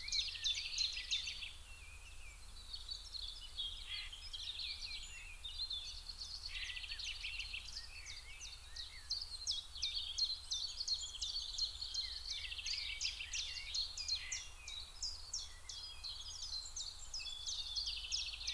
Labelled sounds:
Common Chiffchaff (Phylloscopus collybita)
- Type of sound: song